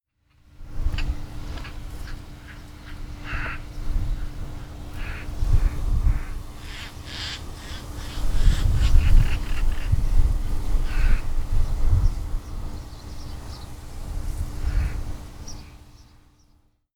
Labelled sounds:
European Roller (Coracias garrulus)
- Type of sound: call
- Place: Tuscania, Provincia di Viterbo, Lazio, Italy
- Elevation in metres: 180
- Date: 2016-07-08 12:30
- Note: Adult perched at the entrance of the nest interacting with chicks. The coordinates of the recording place are not exact to preserve the nesting site